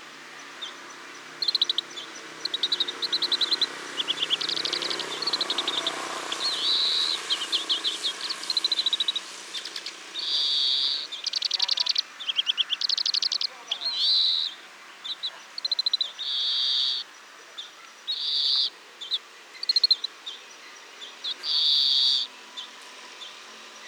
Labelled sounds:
Grey-capped Greenfinch (Chloris sinica)
- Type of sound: song